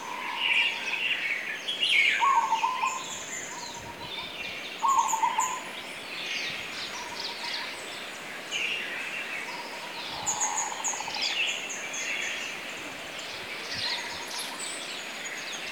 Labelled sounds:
Zebra Dove (Geopelia striata)